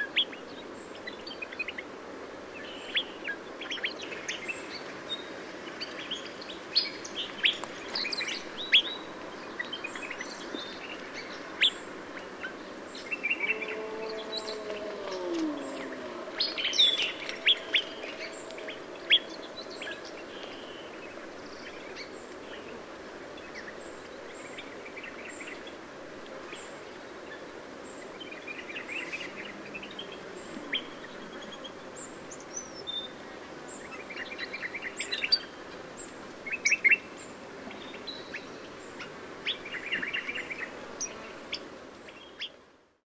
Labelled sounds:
Arabian Golden-winged Grosbeak (Rhynchostruthus percivali)